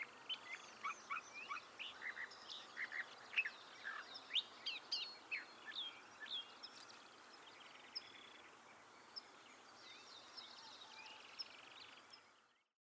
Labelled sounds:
California Thrasher (Toxostoma redivivum)
- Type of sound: song